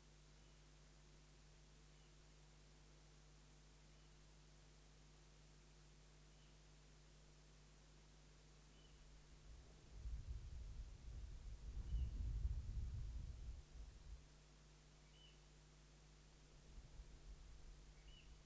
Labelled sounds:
Eurasian Oystercatcher (Haematopus ostralegus)
- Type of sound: nocturnal flight call